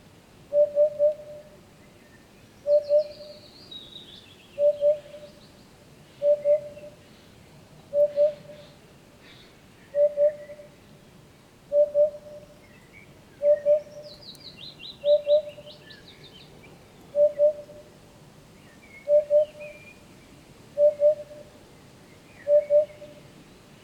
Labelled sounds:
Eurasian Hoopoe (Upupa epops)
- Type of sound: song
- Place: Dahme-Spreewald (near Königs Wusterhausen), Brandenburg, Germany
- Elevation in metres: 60
- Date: 2018-05-20 06:00